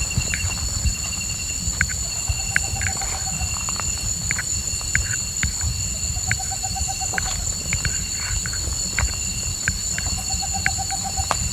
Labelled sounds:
Tropical Screech Owl (Megascops choliba)
- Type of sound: song